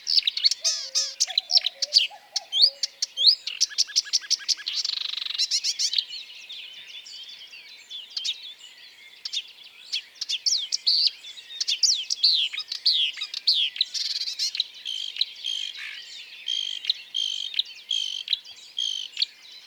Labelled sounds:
Marsh Warbler (Acrocephalus palustris)
- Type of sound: imitation, song, mimicry/imitation
- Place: Ammerdamm Ost, near Fischen (near Pähl), Weilheim-Schongau, Upper Bavaria, Bavaria, Germany
- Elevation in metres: 550
- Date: 2010-06-13 04:52